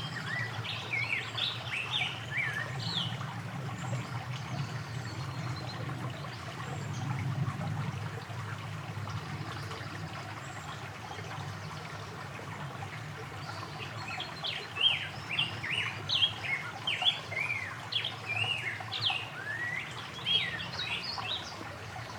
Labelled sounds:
Black-headed Grosbeak (Pheucticus melanocephalus)
- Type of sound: song